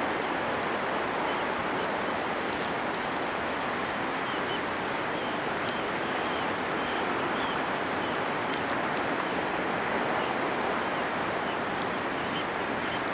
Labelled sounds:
Dunlin (Calidris alpina)